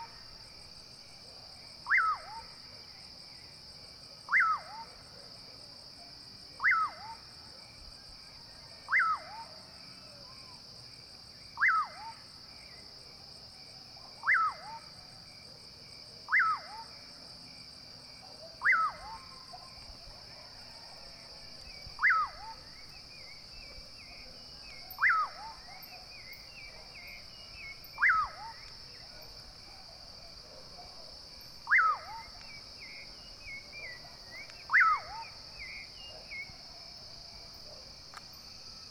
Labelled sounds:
Pauraque (Nyctidromus albicollis)
- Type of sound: call